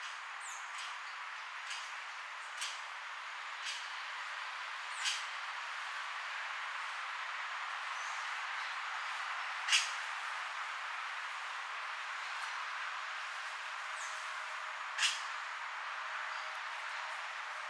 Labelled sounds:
Ringed Kingfisher (Megaceryle torquata)
- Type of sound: call
- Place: Zoologico UFMT, Cuiabá, Mato Grosso, Brazil
- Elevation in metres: 170
- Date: 2017-03-30 07:30